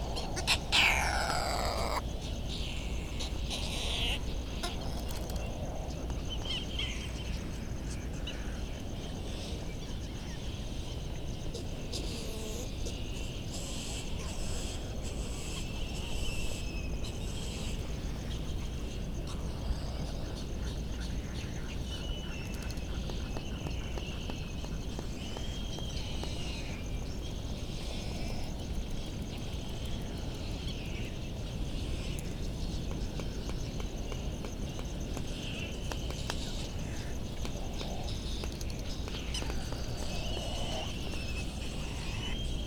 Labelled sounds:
Bonin Petrel (Pterodroma hypoleuca)